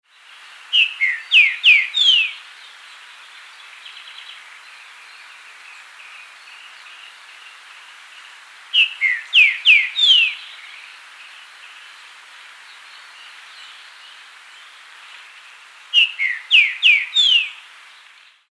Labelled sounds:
Green-winged Saltator (Saltator similis)
- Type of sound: song
- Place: Vuelta de Obligado, San Pedro, Buenos Aires, Argentina
- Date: 2004-03-10